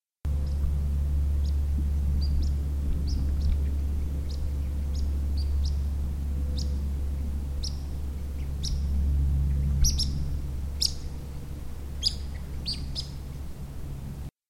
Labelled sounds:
Eurasian Woodcock (Scolopax rusticola)
- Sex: male
- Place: Tübingen (near Rottenburg am Neckar), Tübingen, Baden-Württemberg, Germany
- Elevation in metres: 500
- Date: 2014-03-03 18:30
- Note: Two presumed males giving the typical whistles after encountering each other in the air